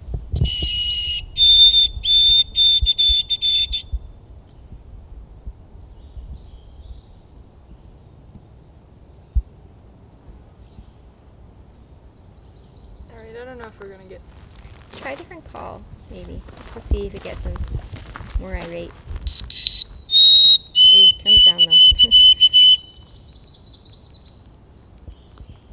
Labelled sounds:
White-throated Sparrow (Zonotrichia albicollis)
- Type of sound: song